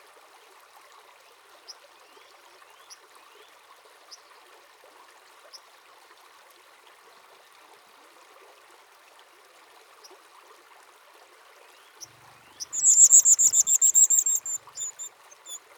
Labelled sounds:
White-throated Dipper (Cinclus cinclus)